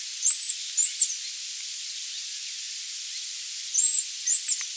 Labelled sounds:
Tawny-rumped Tyrannulet (Phyllomyias uropygialis)
- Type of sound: call, song
- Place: Reserva Yanacocha, Volcan Pichincha, Pichincha, Ecuador
- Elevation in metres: 3500
- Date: 2012-03-16 7:57
- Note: double-note high-pitched call, repeated many times (2 repetitions in recording) given by a bird hidden low in bushes, bird seen. Probably an alarm call of sorts. Originally attributed to a Great Thrush presumably seen during the recording, but later re-IDed as song/call of this species through the XC forum